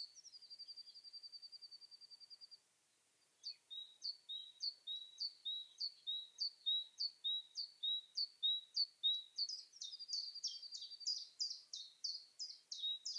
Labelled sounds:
Great Tit (Parus major)
- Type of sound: song